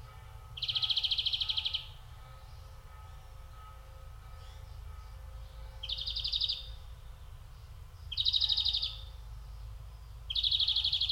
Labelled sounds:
European Greenfinch (Chloris chloris)
- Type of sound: song